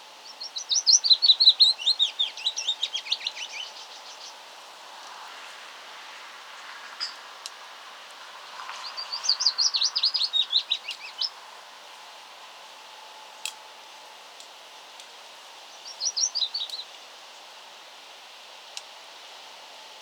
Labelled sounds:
Willow Warbler (Phylloscopus trochilus)
- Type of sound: song